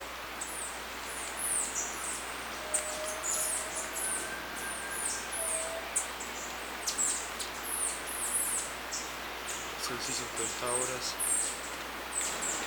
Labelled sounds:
Blue-necked Tanager (Stilpnia cyanicollis)
- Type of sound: song
- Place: Armenia, Quindio, Colombia
- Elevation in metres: 1500
- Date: 2009-02-25 06:15
- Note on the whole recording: Ref OHM019II 1309. Grupo de tres individuos en parte alta de yarumos en estrato medio (5m). A 15m del Mic. Bosque en regeneración